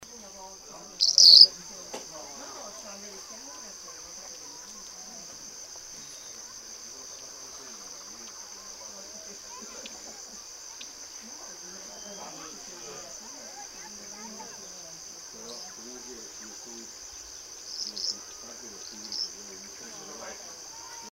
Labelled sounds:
Spotted Bush Warbler (Locustella thoracica)
- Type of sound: song
- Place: Kaziranga National Park (watch tower), Golaghat, Assam, India
- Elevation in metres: 70
- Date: 2012-11-24 10:00
- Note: From the tall grass next to the watch tower